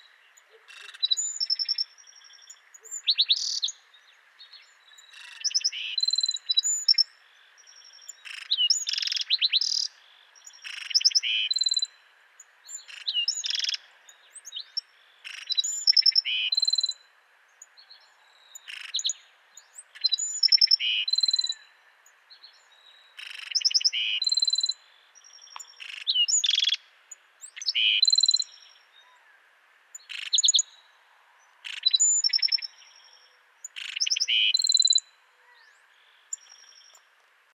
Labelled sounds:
Black-throated Sparrow (Amphispiza bilineata)
- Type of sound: song